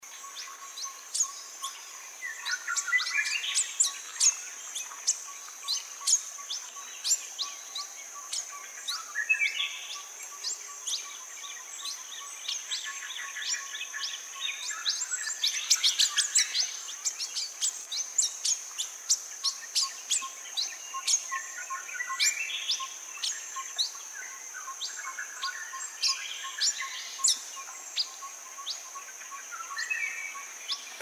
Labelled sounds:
Pin-tailed Whydah (Vidua macroura)
- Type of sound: call, display call
- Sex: female, male
- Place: Buhoma, Bwindi Impenetrable Forest, Uganda
- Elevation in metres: 1500
- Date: 2015-03-01 12:09
- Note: One displaying male (see XC246598) jumping and flicking its wings with three females around. Habitat: garden, secondary evergreen forest